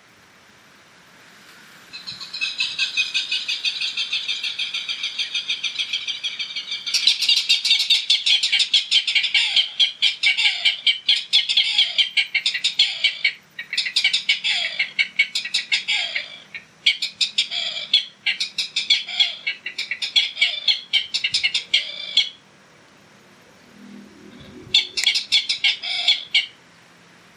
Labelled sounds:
Mangrove Rail (Rallus longirostris)
- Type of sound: song